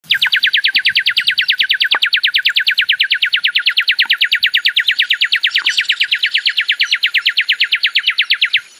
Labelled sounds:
Black-capped Donacobius (Donacobius atricapilla)
- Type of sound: song
- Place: Santa Rita do Novo Destino, Goiás, Chácara Jayrson, Brazil
- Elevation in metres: 500
- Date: 2018-11-16 9:01